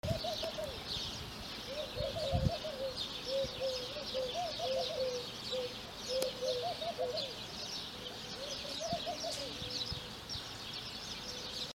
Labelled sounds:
Laughing Dove (Spilopelia senegalensis)
- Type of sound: song
- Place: Mandria, Paphos, Cyprus
- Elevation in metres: 20
- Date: 2018-04-03 10:00